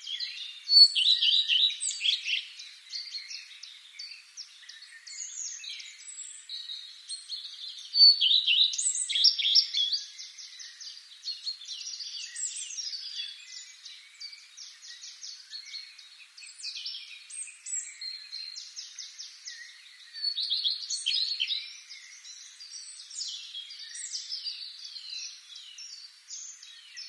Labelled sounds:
Common Redstart (Phoenicurus phoenicurus)